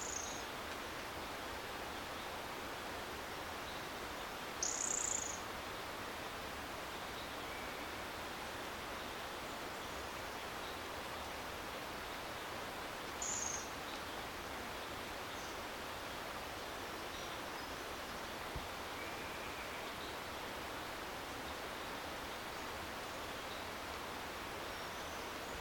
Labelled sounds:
Spotted Barbtail (Premnoplex brunnescens)